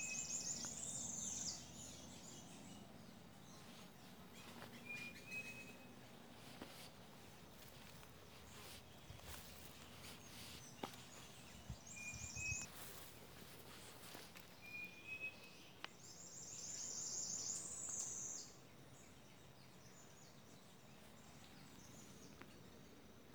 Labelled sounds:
Tropical Parula (Setophaga pitiayumi)
- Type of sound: song